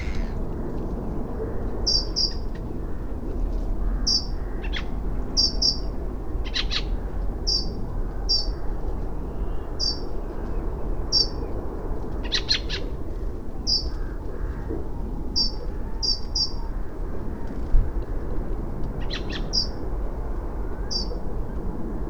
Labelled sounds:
Fieldfare (Turdus pilaris)
- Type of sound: call